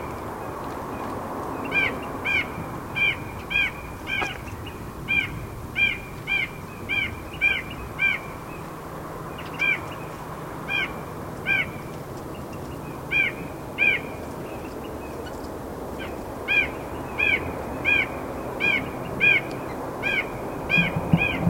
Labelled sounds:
White-breasted Nuthatch (Sitta carolinensis)
- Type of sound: song